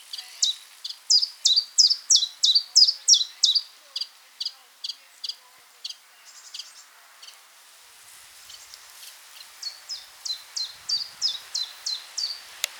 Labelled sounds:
Common Chiffchaff (Phylloscopus collybita)
- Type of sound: call, song
- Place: Witton Gilbert, County Durham, England, United Kingdom
- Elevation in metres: 450
- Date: 2014-03-22 11:00
- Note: high pass filter, 12db at 2000Hz. Chirp calls are from same individual